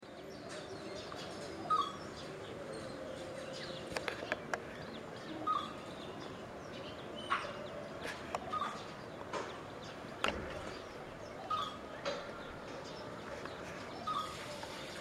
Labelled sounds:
Rufous Treepie (Dendrocitta vagabunda)
- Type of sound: call
- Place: Bidhan Park, Durgapur, Bardhaman, West Bengal, India
- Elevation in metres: 80
- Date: 2014-04-12 11:30
- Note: Equipment: Canon PS Sx150IS